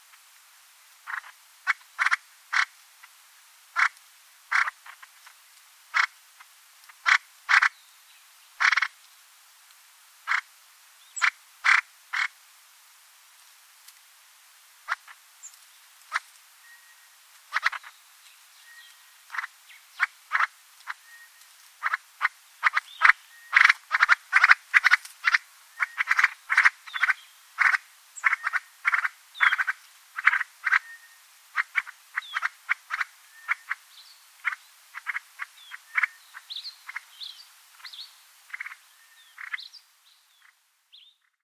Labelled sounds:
Terrestrial Brownbul (Phyllastrephus terrestris)
- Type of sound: call